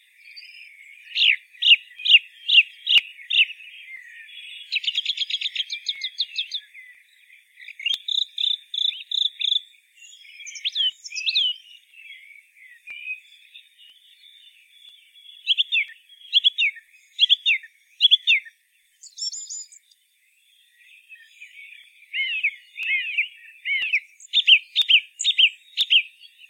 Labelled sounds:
Song Thrush (Turdus philomelos)
- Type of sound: song
- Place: Corenc, France
- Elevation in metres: 750
- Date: 2012-04-29 19:00